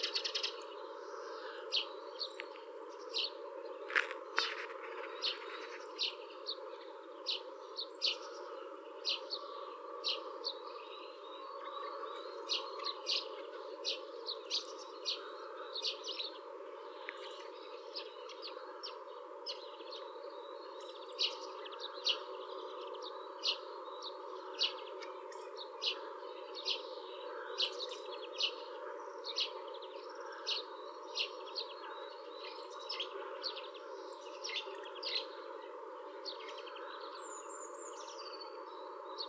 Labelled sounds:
Eurasian Tree Sparrow (Passer montanus)
- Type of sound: song
- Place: Bobingen / Schwettinger -in Bayern, Germany
- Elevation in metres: 516
- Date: 2020-02-07 08:30
- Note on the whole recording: in mixed forest {{..and village habitat}} -- by walks of me {moved with my rollator} ... date/time: Friday 07.02.2020 started the stroll from about 7:30 a.m. MEZ here: this id is village habitat place: (( KUSApoleWOIDmitTEbisBIOat373y1 )) [ort: schwettinger mixed forest-waldweg MITTE bisBIOTO ] ... please don't use headspeakers...strong noise sometimes in recording all birds of this short-wood-walk 07.02.20 hear here . ... other strolls 2018 in september i made at this forest-lane hear here . (( sefkah-chem2iä&020 ))